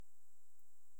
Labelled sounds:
Dark Bush-cricket (Pholidoptera griseoaptera)
- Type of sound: calling song
- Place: Vaals, Vijlen, Groenenweg, Netherlands
- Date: 2017-09-16 00:00